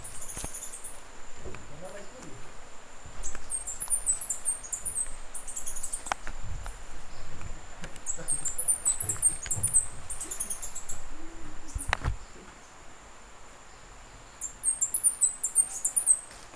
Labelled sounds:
Orange-billed Sparrow (Arremon aurantiirostris)
- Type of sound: song
- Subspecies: aurantiirostris
- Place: Bosque Del Rion Tigre Lodge, Costa Rica
- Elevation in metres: 80
- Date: 2020-03-06 11:00